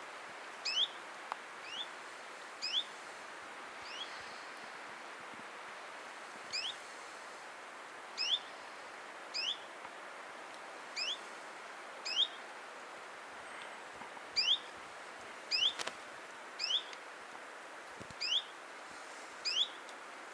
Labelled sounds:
Common Chiffchaff (Phylloscopus collybita)
- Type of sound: call